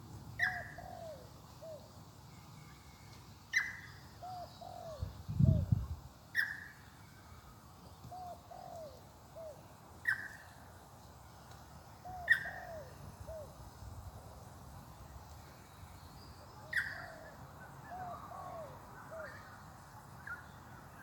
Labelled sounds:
Little Friarbird (Philemon citreogularis)
- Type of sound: call